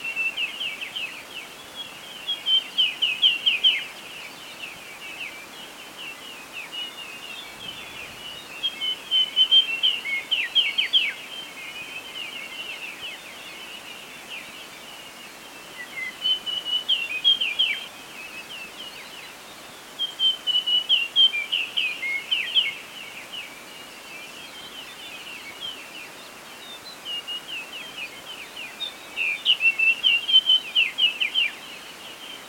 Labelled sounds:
Mountain Blackeye (Zosterops emiliae)
- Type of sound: dawn song